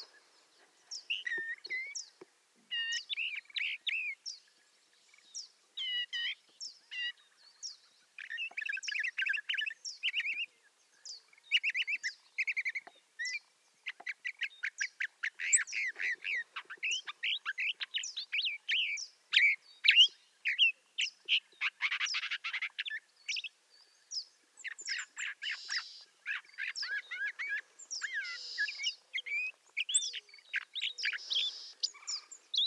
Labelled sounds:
Northern Mockingbird (Mimus polyglottos)
- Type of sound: song